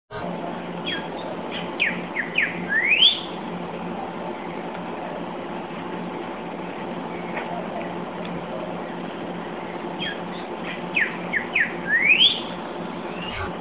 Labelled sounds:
Cinnamon-bellied Saltator (Saltator grandis)
- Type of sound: a
- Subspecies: yucatanensis
- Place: Mérida, Yucatan, Mexico
- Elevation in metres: 8
- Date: 2011-07-19 10:15